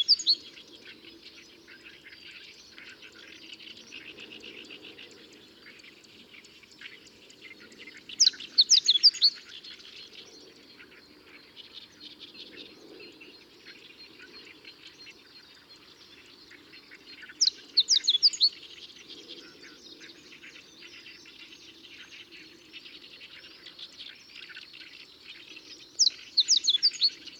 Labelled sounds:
Japanese Reed Bunting (Emberiza yessoensis)
- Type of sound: song